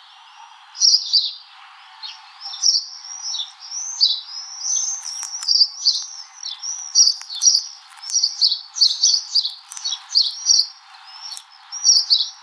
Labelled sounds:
House Sparrow (Passer domesticus)